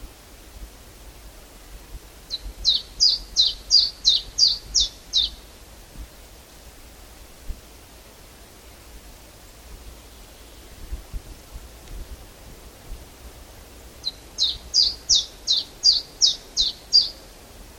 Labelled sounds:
Common Chiffchaff (Phylloscopus collybita)
- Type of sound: song